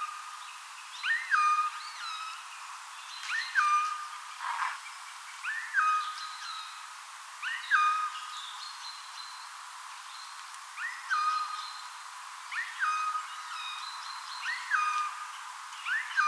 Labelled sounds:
Eurasian Jay (Garrulus glandarius)
- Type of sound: song